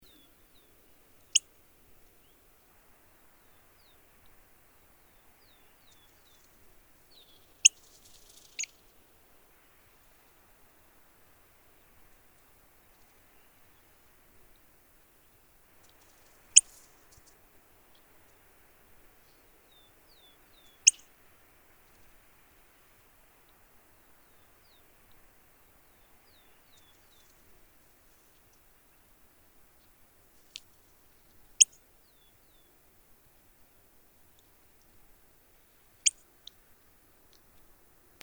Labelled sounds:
Dark-faced Ground Tyrant (Muscisaxicola maclovianus)
- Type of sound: call
- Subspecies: mentalis
- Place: Garibaldi Pass, Tierra del Fuego, Argentina
- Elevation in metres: 640
- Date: 2011-11-01 13:10